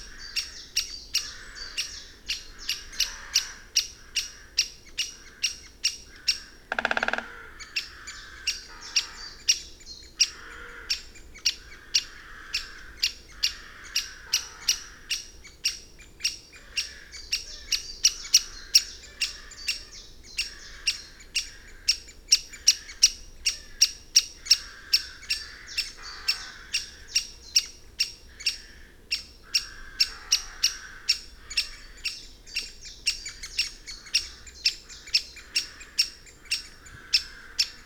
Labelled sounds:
Great Spotted Woodpecker (Dendrocopos major)